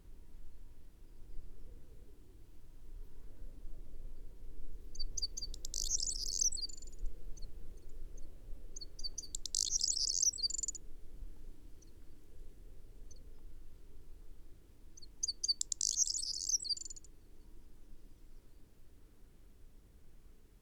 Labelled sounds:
Corn Bunting (Emberiza calandra)
- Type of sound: song